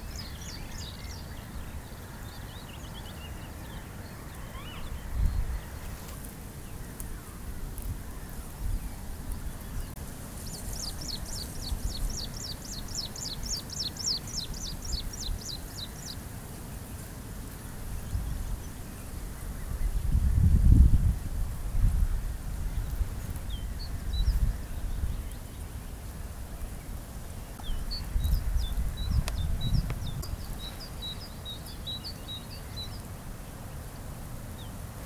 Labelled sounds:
Bluethroat (Luscinia svecica)
- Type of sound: song